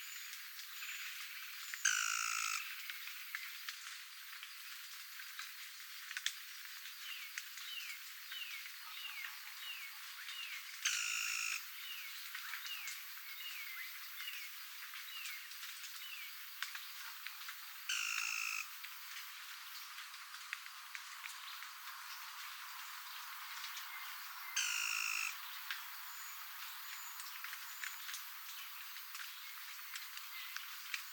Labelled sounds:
Northern Bentbill (Oncostoma cinereigulare)
- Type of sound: song